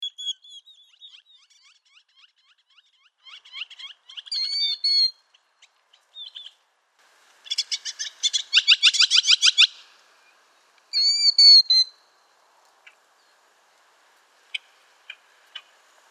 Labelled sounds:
Great-tailed Grackle (Quiscalus mexicanus)
- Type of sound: call, song
- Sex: male, uncertain
- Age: adult
- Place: El Doctor, Sonora, Mexico
- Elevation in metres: 1
- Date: 2021-05-16 19:16
- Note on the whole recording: calls from a flock of 20 in flight and then, mostly, perched; subspecies: potentially a mix of invading forms